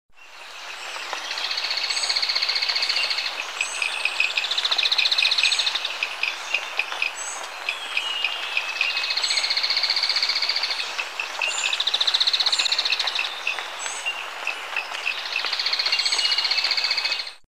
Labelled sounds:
Flammulated Treehunter (Thripadectes flammulatus)
- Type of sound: song, songs
- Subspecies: flammulatus
- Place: Pichincha: Tandayapa ridge 3 km SSW Tandayapa, Ecuador
- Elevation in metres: 2250